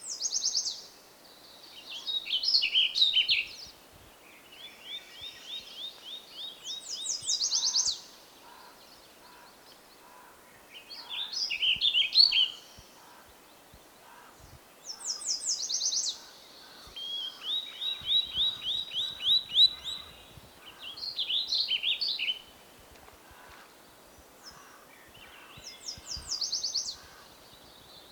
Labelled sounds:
Warbling Vireo (Vireo gilvus)
- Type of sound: song